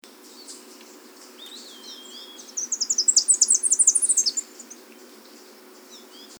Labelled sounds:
Tennessee Warbler (Leiothlypis peregrina)
- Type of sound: song, plastic song
- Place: Elsen's Hill, DuPage County, Illinois, United States
- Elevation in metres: 240
- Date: 2017-08-30 06:58